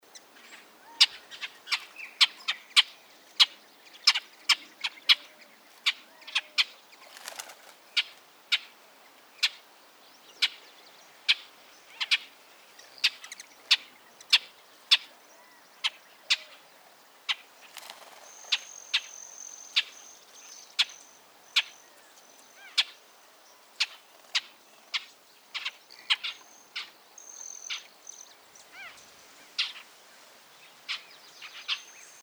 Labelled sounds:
Scott's Oriole (Icterus parisorum)
- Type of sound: call
- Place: Portal, Arizona, United States
- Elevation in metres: 1400
- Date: 2013-04-29 06:30